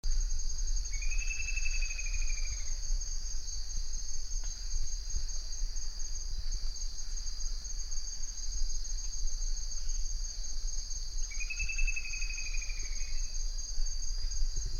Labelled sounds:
Dusky Antbird (Cercomacroides tyrannina)
- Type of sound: song
- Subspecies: saturatior
- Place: Manaus, Amazonas, Brazil
- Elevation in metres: 100
- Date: 2011-01-30 07:00